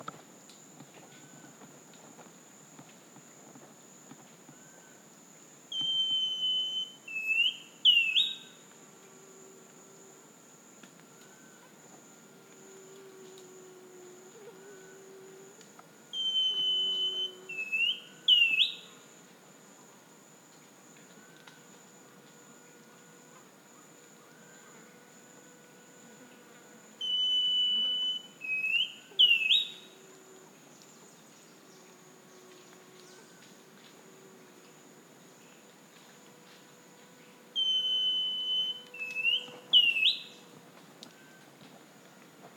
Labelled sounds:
Brown-winged Schiffornis (Schiffornis turdina)
- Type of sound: song
- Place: North of Picaflor, José Miguel de Velasco, Santa Cruz Department, Bolivia
- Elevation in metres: 200
- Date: 2021-05-22 15:54
- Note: Tall tierra firme understory